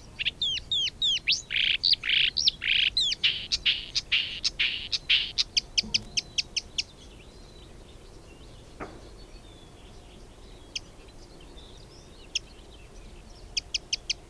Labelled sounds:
Marsh Warbler (Acrocephalus palustris)
- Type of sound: song